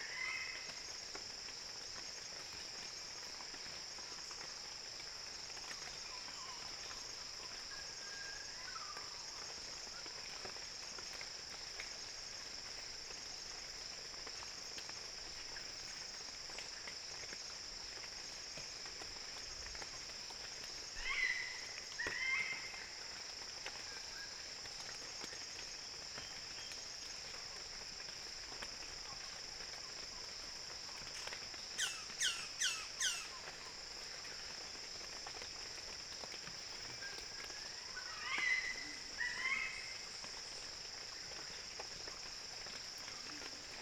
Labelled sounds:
Wilson's Bird-of-paradise (Diphyllodes respublica)
- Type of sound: song